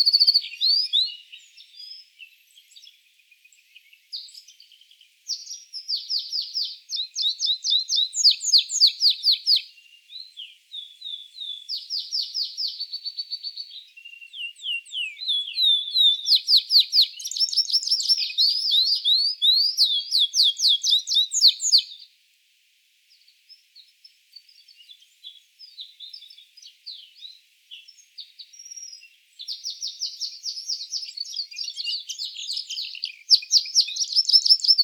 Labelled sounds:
Atlantic Canary (Serinus canaria)
- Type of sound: song